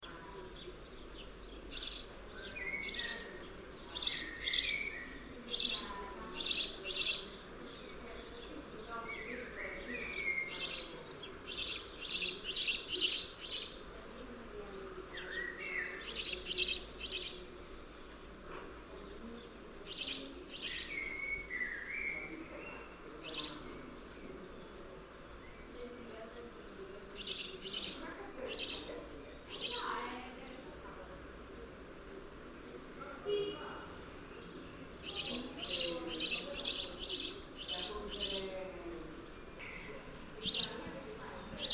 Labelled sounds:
Italian Sparrow (Passer italiae)
- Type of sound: song
- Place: Bocchigliero (CS), Italy
- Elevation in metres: 900
- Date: 2013-06-24 13:30
- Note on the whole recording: Song of male, in the vicinity of its nest built inside a streetlight